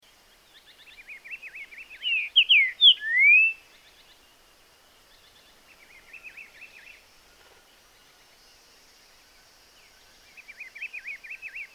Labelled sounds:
Green-winged Saltator (Saltator similis)
- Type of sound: song
- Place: Parna Caparaó, Alto Caparaó, Minas Gerais, Brazil
- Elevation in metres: 1950
- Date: 2017-11-18 10:00